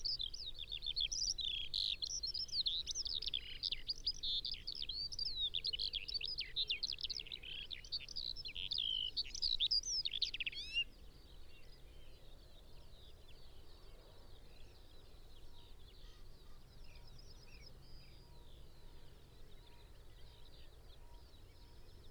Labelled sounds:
Eurasian Skylark (Alauda arvensis)
- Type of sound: song
- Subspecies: arvensis
- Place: Ryedale District (near West Lutton), North Yorkshire, England, United Kingdom
- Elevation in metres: 120
- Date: 2023-06-28 07:14